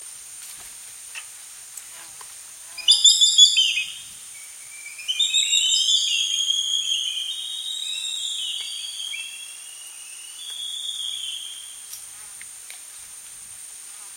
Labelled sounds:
Rufous Crab Hawk (Buteogallus aequinoctialis)
- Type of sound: song
- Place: Matoury, La Levée, French Guiana
- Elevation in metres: 10
- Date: 2018-09-28 09:00